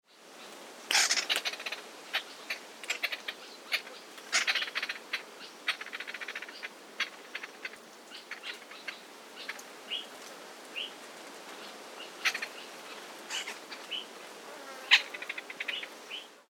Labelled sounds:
Anchieta's Barbet (Stactolaema anchietae)
- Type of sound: call
- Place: Mutinondo Wilderness area, Northern Province, Zambia
- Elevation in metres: 1500
- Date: 2021-03-16 00:00
- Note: Social interaction between two birds